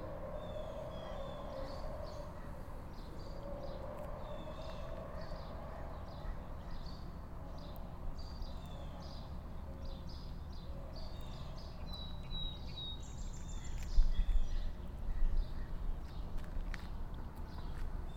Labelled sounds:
Song Sparrow (Melospiza melodia)
- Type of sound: song